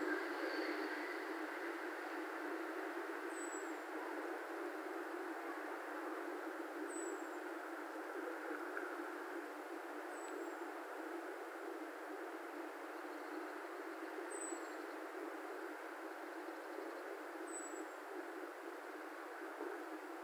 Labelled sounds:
Common Blackbird (Turdus merula)